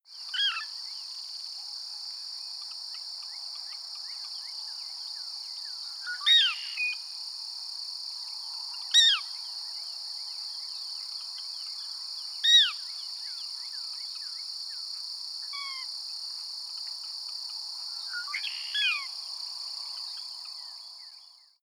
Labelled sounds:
Sora (Porzana carolina)
- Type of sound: call
- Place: Plauche camp, Plaucheville, Avoyelles Parish, Louisiana, United States
- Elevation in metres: 10
- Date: 2017-04-01 08:40
- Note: Field Number: LA2017 JRS 12